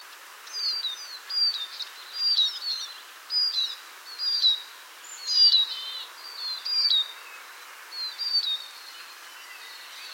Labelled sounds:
Eurasian Siskin (Spinus spinus)
- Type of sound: call
- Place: Straumsbukta SNI, Norway
- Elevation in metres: 10
- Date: 2019-05-27 06:30